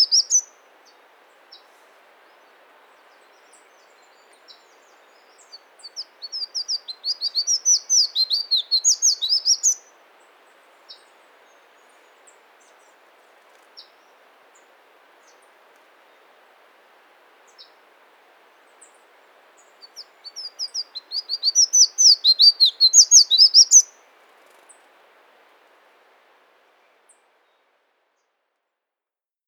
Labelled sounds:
Golden-fronted Whitestart (Myioborus ornatus)
- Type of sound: song